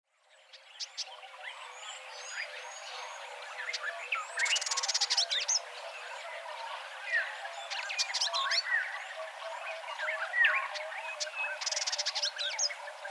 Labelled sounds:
Village Indigobird (Vidua chalybeata)
- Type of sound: song
- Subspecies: centralis
- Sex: male
- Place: Cheptebo, Kenya
- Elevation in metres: 1300
- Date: 2017-12-10 09:30